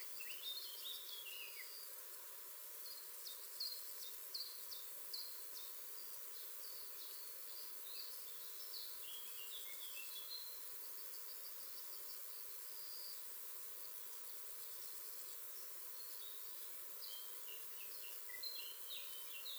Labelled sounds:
Eurasian Blackcap (Sylvia atricapilla)
- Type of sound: song